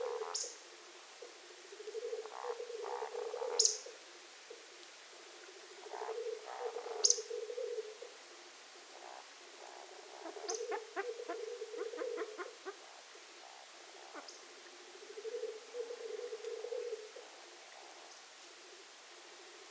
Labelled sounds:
Black Grouse (Lyrurus tetrix)